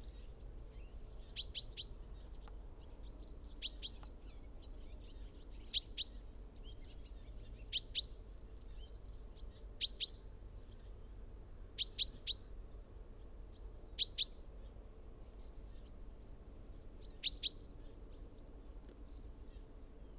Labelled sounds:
Common Chaffinch (Fringilla coelebs)
- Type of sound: call